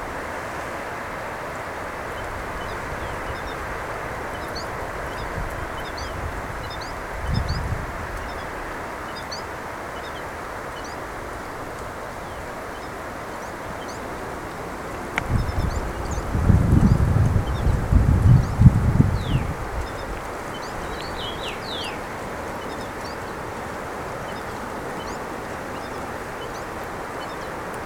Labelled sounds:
Common Chiffchaff (Phylloscopus collybita)
- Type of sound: song